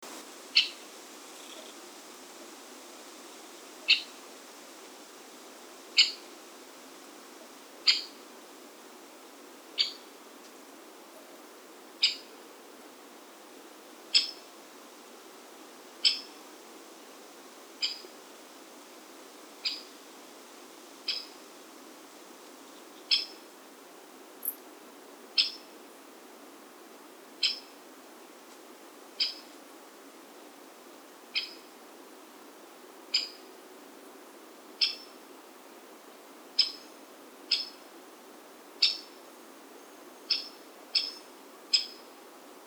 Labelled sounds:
Great Spotted Woodpecker (Dendrocopos major)
- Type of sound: alarm call
- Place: Augsburg, Siebentischwald, east of past Behringer Hof, Germany
- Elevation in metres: 500
- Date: 2017-07-22 10:30